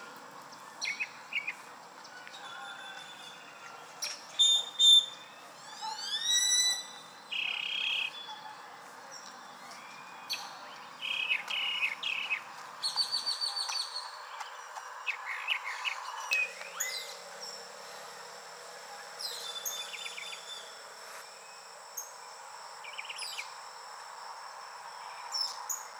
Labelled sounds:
Tropical Mockingbird (Mimus gilvus)
- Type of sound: call
- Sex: male
- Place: Yucatan, Mexico
- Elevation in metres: 200
- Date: 2016-01-03 07:30
- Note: Some other bird species possibly a Bentbill and Mockingbird was also making different calls